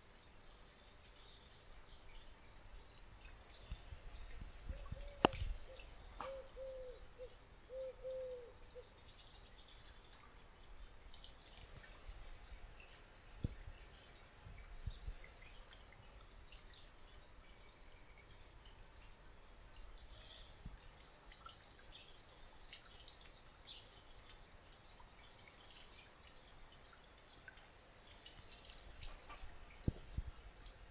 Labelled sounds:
Eurasian Collared Dove (Streptopelia decaocto)
- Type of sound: song